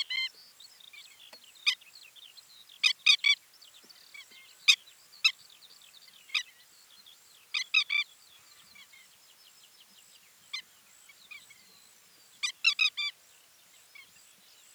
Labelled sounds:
Banded Lapwing (Vanellus tricolor)
- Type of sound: call